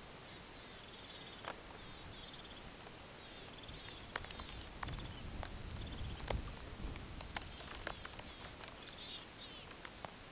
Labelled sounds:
Willow Tit (Poecile montanus)
- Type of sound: call